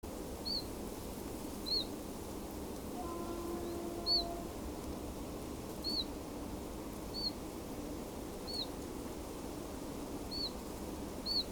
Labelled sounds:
Common Chiffchaff (Phylloscopus collybita)
- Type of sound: call
- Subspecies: tristis
- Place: Novocheboksarsk, gorod Novocheboksarsk, Chuvashia, Russian Federation
- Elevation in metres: 60
- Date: 2013-10-06 11:30